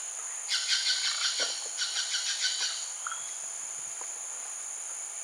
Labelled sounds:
Agami Heron (Agamia agami)
- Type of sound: call
- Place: Iranduba, Amazonas, Brazil
- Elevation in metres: 20
- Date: 2017-09-26 11:00